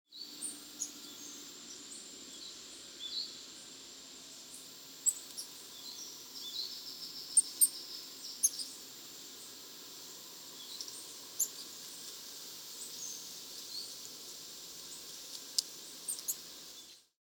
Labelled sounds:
Plain-colored Tanager (Tangara inornata)
- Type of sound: call
- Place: Gamboa rainforest reserve, Panama
- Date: 2015-02-21 12:00